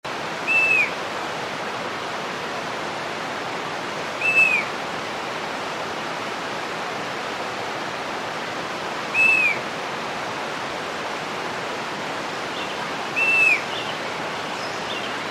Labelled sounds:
Streak-throated Bush Tyrant (Myiotheretes striaticollis)
- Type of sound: song
- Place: RNA Loro Orejiamarillo, Jardín, Antioquia, Colombia
- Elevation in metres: 2700
- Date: 2007-06-21